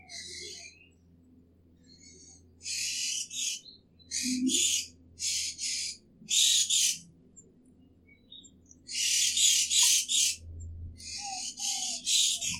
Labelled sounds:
Limestone Wren-Babbler (Napothera crispifrons)
- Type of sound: call
- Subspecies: calcicola
- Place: Chong Sarika, Phatthana Nikhom District, Lopburi, Thailand
- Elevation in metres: 130
- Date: 2020-08-11 09:00